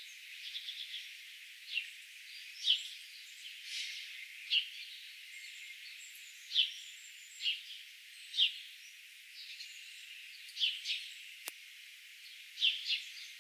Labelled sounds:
House Sparrow (Passer domesticus)